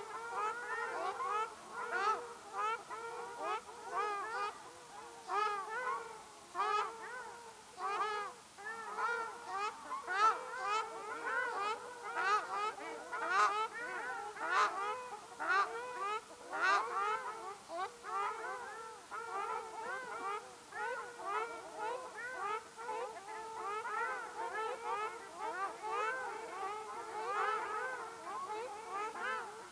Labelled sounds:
Ruddy Shelduck (Tadorna ferruginea)
- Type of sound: call